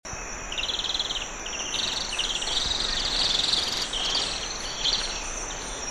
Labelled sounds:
Turquoise Cotinga (Cotinga ridgwayi)
- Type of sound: flight call
- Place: Corcovado National Park, Puntarenas, Costa Rica
- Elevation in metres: 100
- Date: 2010-10-30 16:00